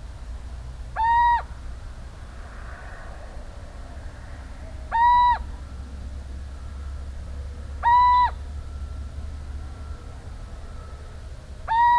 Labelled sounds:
Little Owl (Athene noctua)